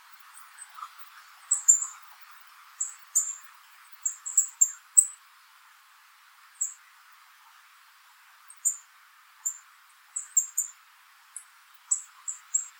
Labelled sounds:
Long-tailed Tit (Aegithalos caudatus)
- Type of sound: call